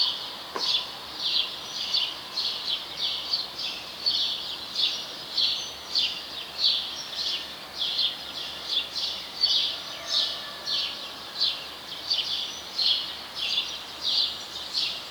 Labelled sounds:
House Sparrow (Passer domesticus)
- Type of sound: call